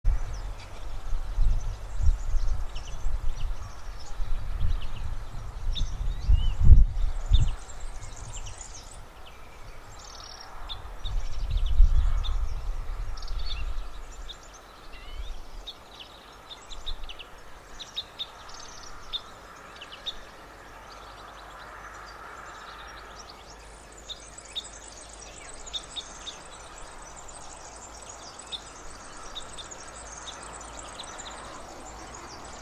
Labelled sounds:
Red Crossbill (Loxia curvirostra)
- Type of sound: call, song
- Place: refugio de la serpiente, estepa, Sevilla, Andalucía, Spain
- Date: 2015-02-23